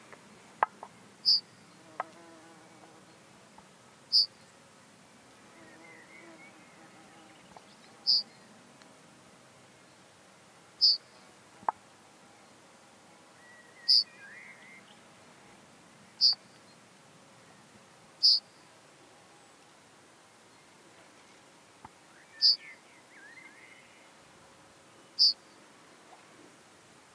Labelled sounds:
Yellowhammer (Emberiza citrinella)
- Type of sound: call, song
- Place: Power Head, County Cork, Ireland
- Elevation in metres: 20
- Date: 2018-05-31 15:53
- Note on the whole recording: Prolonged series of calls from a perched male Yellowhammer followed by a number of strophes of crystallised song. This repeated calling seems to serve a function similar to song in Yellowhammer, and may be analogous to something like the 'rain song' of Common Chaffinch. High pass filter applied below 500Hz